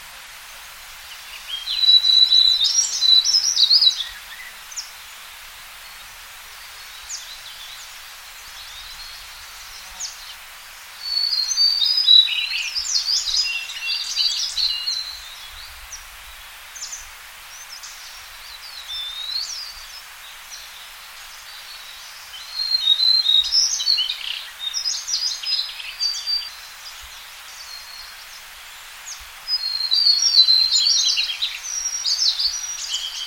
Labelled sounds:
Himalayan Shortwing (Brachypteryx cruralis)
- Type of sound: song
- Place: Longcanggou, Yingjing, Sichuan, China
- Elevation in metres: 1800
- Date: 2015-06-10 10:30